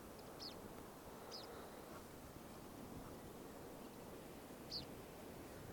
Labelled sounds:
Richard's Pipit (Anthus richardi)
- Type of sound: flight call
- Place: Hœdic, Morbihan, Bretagne, France
- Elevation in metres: 10
- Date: 2020-04-16 16:00